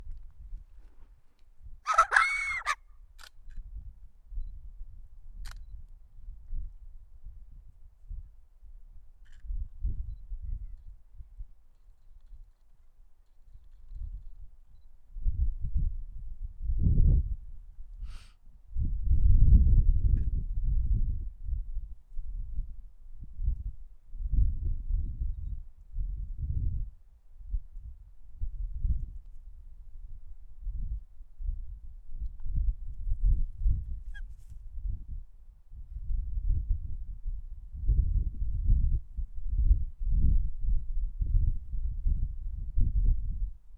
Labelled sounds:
Brown Skua (Stercorarius antarcticus)
- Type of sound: alarm call, call
- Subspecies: lonnbergi
- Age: adult
- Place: Mayes island, France
- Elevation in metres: 20
- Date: 2022-11-20 10:00
- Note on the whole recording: 2 adults with 2 chicks during a nest check. Adults are making alarm calls